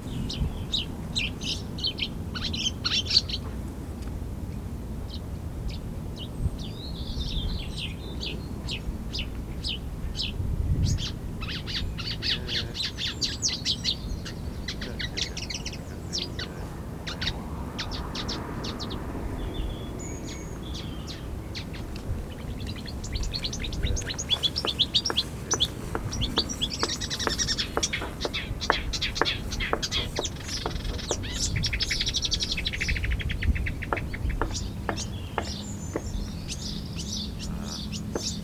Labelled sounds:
Marsh Warbler (Acrocephalus palustris)
- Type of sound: song